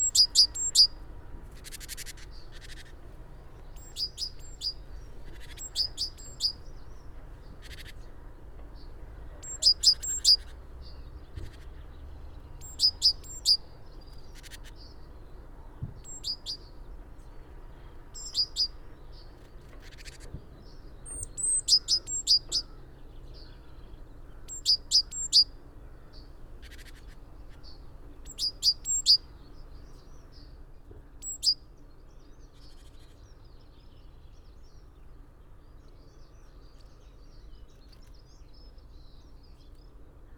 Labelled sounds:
Great Tit (Parus major)
- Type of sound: call
- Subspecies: newtoni
- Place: Ryedale District (near Weaverthorpe), North Yorkshire, England, United Kingdom
- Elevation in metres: 110
- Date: 2018-03-14 07:15